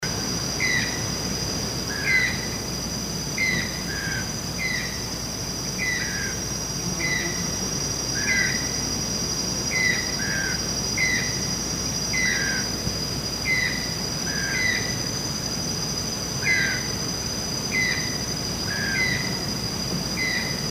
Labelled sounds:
Channel-billed Toucan (Ramphastos vitellinus)
- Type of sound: call
- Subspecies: pintoi
- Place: road between Palmeiropolis and Sao Salvador do Tocantins, Tocantins, Brazil
- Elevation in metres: 400
- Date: 2008-07-07 8:30